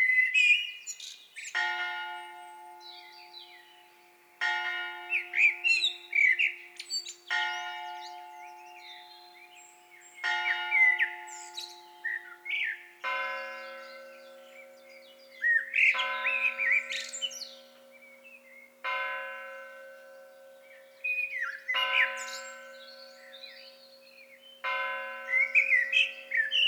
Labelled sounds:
Common Blackbird (Turdus merula)
- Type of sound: song